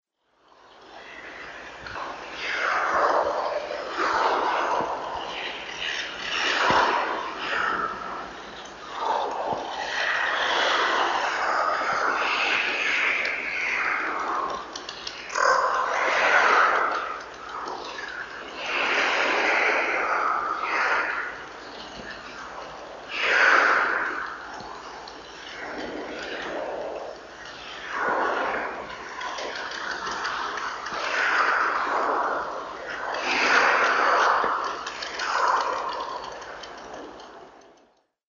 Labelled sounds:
Oilbird (Steatornis caripensis)
- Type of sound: calls
- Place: Monagas: El Guácharo, Venezuela
- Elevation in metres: 1065
- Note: Moore et al. 2013: Bird Sounds of Ecuador DVD. Hundreds of birds in a cave